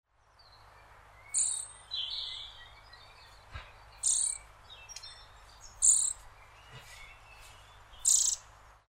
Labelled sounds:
Eurasian Nuthatch (Sitta europaea)
- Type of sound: call
- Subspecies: caesia
- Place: Sunny Hill Park, United Kingdom
- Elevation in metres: 87
- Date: 2011-03-27 13:24